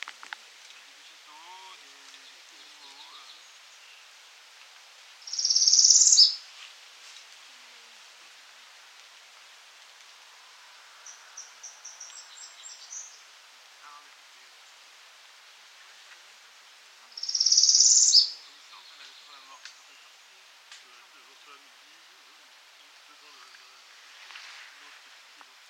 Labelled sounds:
Northern Parula (Setophaga americana)
- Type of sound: song
- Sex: male
- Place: La Haute-Côte-Nord (near Le Paradis-Marin), Côte-Nord, Québec, Canada
- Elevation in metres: 10
- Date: 2023-06-15 11:00